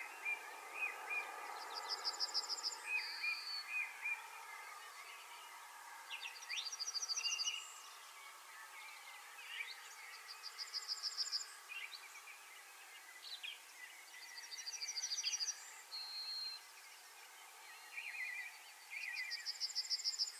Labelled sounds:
Yellowhammer (Emberiza citrinella)
- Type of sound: song